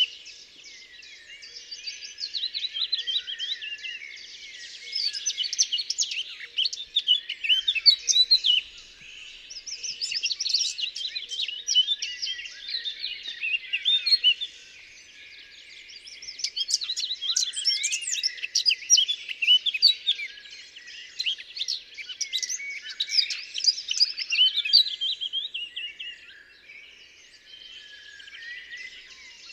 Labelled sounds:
Eurasian Blackcap (Sylvia atricapilla)
- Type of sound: song